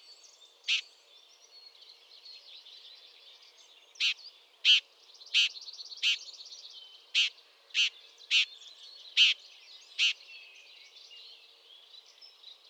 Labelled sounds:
Red-backed Shrike (Lanius collurio)